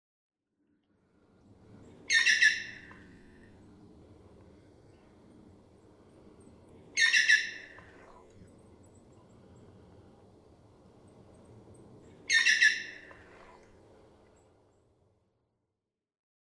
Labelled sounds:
European Green Woodpecker (Picus viridis)
- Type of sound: call
- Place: Furnes, Hosbjor, county of Hedmark, Norway
- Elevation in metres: 420
- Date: 2013-10-06 08:30